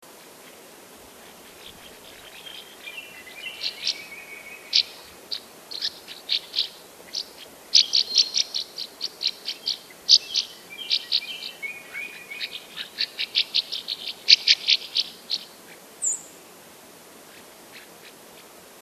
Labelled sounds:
Northern Rough-winged Swallow (Stelgidopteryx serripennis)
- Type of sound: flight call
- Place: Broad River Waterfowl Area, South Carolina, United States
- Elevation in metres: 80
- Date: 2007-03-10 16:00
- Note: small migrant flock